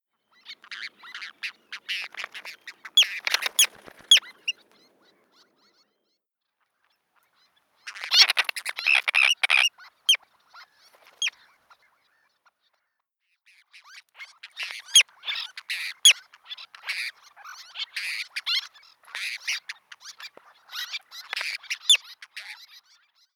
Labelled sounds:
Arctic Tern (Sterna paradisaea)
- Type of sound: alarm call, call
- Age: adult
- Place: Slikken van Flakkee Noord, Melissant, Goeree-Overflakkee, Zuid-Holland, Netherlands
- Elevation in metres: 0
- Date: 2021-06-04 09:23
- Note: Bird calling from nest site